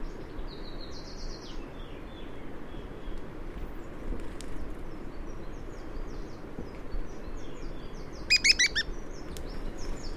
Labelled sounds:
Sulphur-bellied Tyrannulet (Mecocerculus minor)
- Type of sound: call